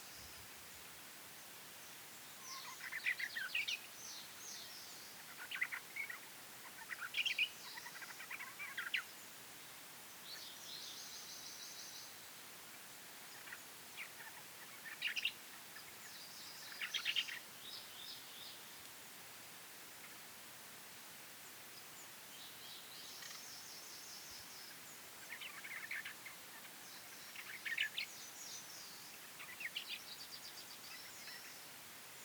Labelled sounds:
Manchurian Bush Warbler (Horornis canturians)
- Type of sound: subsong